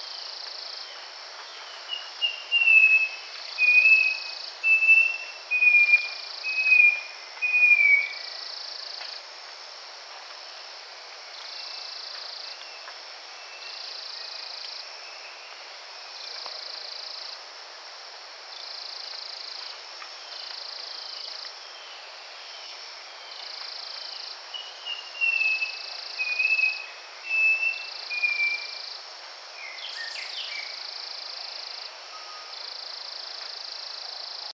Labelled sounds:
Striated Wren-Babbler (Ptilocichla mindanensis)